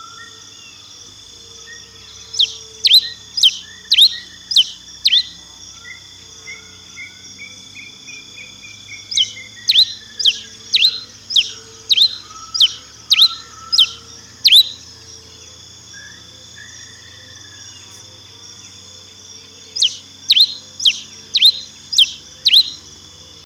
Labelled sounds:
Red Pileated Finch (Coryphospingus cucullatus)
- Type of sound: song